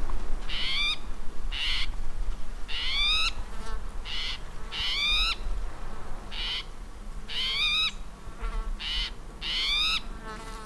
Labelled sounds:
Spotted Towhee (Pipilo maculatus)
- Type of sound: call